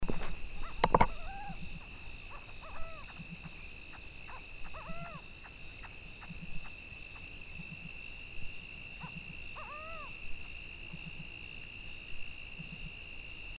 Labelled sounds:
Burrowing Owl (Athene cunicularia)
- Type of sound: song
- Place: Estancia El Estero, Alejandra, Ruta 1, Santa Fe, Argentina
- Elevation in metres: 30
- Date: 2011-08-09 20:00